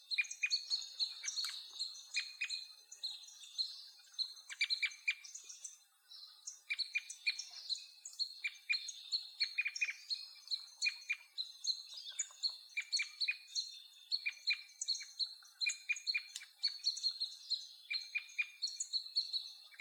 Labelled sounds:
Red Crossbill (Loxia curvirostra)
- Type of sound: call, flight call
- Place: Onion Saddle to Barfoot Junction, Chiricahua Mtns., Arizona, United States
- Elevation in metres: 2300
- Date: 2023-12-30 08:46
- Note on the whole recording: best after 1:05; single perched bird giving an 'excitement call'; everything I have recorded so far here has been Type 2, some of which are in the background of this, but these are not especially close to Pieplow p. 414; shortened at 1:43 for single female perched giving calls, some of the best of this recording being after 2:09 to 2:16, followed by flock of 10 Type 2 taking off